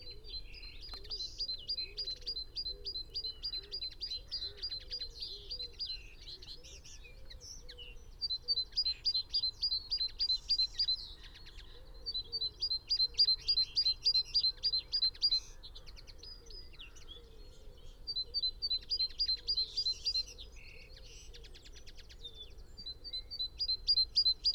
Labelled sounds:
Great Tit (Parus major)
- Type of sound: song
- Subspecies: newtoni
- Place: Ryedale District (near Helperthorpe), North Yorkshire, England, United Kingdom
- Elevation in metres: 80
- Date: 2022-04-19 06:13